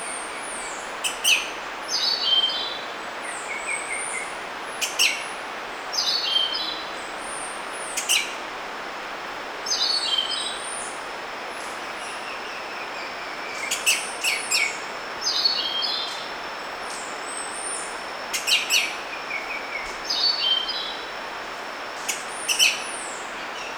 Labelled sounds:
Red-crowned Ant Tanager (Habia rubica)
- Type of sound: call